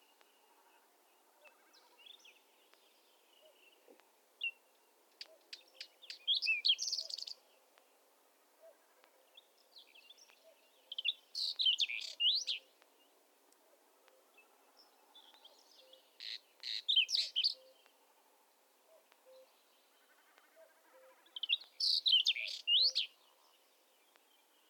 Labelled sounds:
Whinchat (Saxicola rubetra)